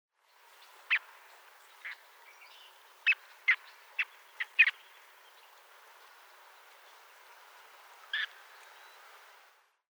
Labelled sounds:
Dunlin (Calidris alpina)
- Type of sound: call
- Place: Biolab Road, Canaveral National Seashore, Brevard County, Florida, United States
- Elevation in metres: 0
- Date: 2013-11-01 11:22
- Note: Feeding